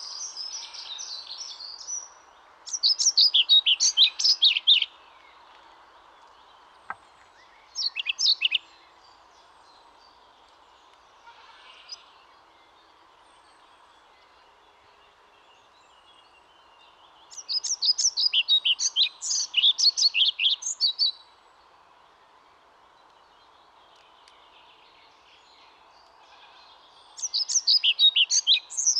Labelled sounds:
European Pied Flycatcher (Ficedula hypoleuca)
- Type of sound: song